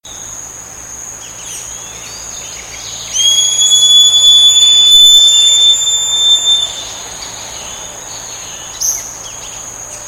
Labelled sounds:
Great Black Hawk (Buteogallus urubitinga)
- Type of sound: call
- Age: juvenile
- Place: La Poudrière, Cayenne, French Guiana
- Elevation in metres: 0
- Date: 2017-10-07 08:30